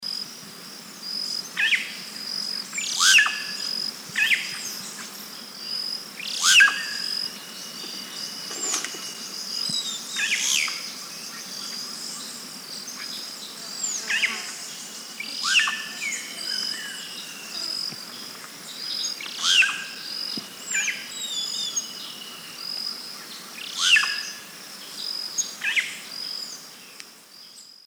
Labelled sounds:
Red-rumped Cacique (Cacicus haemorrhous)
- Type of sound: call, song
- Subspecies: affinis
- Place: Ubatuba, SP. Folha Seca, Brazil
- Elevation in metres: 30
- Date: 1995-08-26 07:00